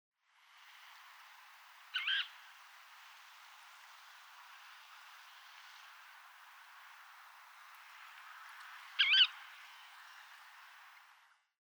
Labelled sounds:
Semipalmated Plover (Charadrius semipalmatus)
- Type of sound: call
- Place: Biolab Road, Canaveral National Seashore, Brevard County, Florida, United States
- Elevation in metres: 0
- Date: 2013-09-15 08:14